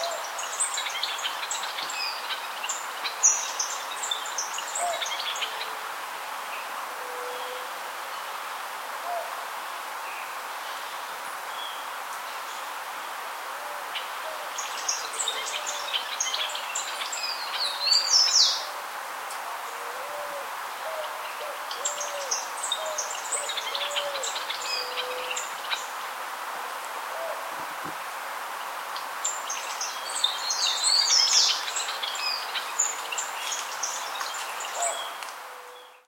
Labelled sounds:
Golden-rumped Euphonia (Chlorophonia cyanocephala)